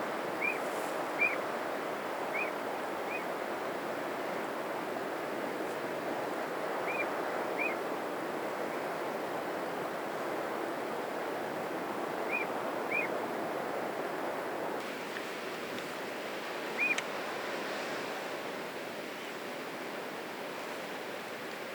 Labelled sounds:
Common Ringed Plover (Charadrius hiaticula)
- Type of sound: call